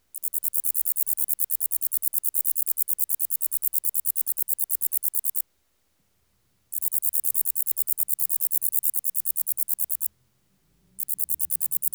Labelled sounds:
Croatian Meadow Bush-cricket (Bicolorana kraussi)
- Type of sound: calling song
- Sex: male
- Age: adult
- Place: Trieste, Rupinpiccolo W, loc4, Italy
- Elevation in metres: 290
- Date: 1995-07-12
- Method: studio recording
- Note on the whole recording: Individual: 4b, mic, with microsyllables, 27,3°C, setting:6, social: m